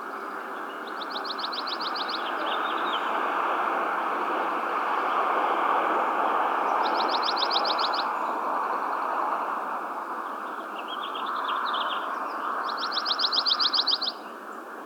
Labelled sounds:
Dark-eyed Junco (Junco hyemalis)
- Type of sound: song